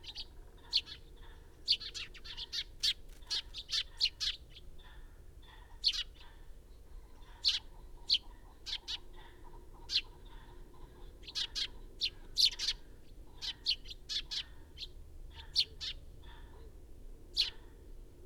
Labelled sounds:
Eurasian Tree Sparrow (Passer montanus)
- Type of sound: call